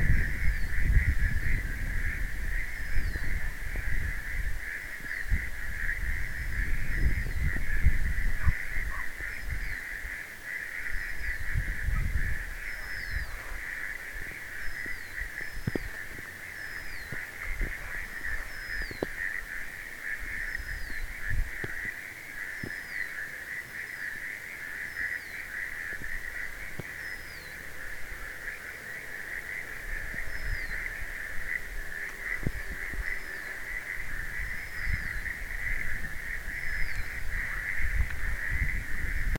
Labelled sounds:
Band-winged Nightjar (Systellura longirostris)
- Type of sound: song